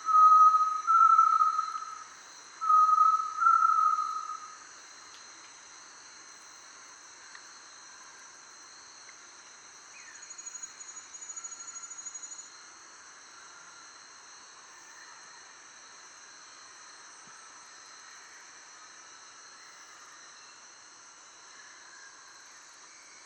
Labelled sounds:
Great Tinamou (Tinamus major)
- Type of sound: song